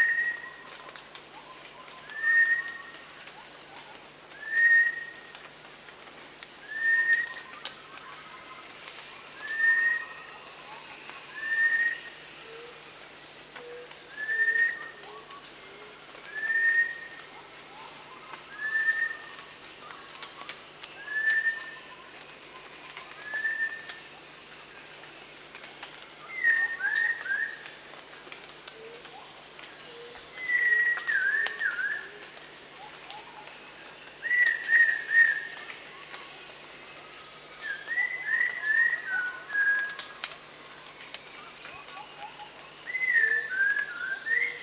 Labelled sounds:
Rufous-tailed Shama (Copsychus pyrropygus)
- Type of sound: song